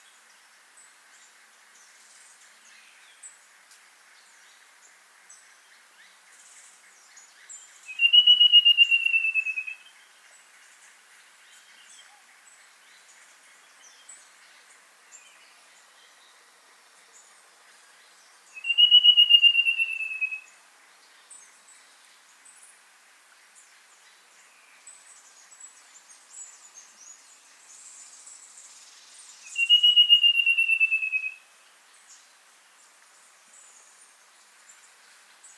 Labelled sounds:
Slaty-crowned Antpitta (Grallaricula nana)
- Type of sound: song